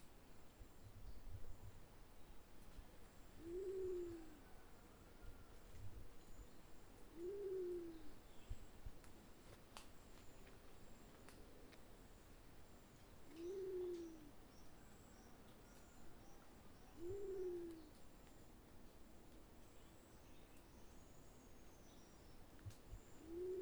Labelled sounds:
White-throated Ground Dove (Pampusana xanthonura)
- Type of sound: song